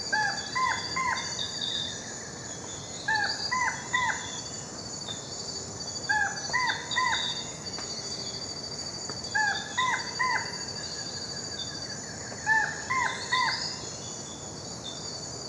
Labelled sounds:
Lined Forest Falcon (Micrastur gilvicollis)
- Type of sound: song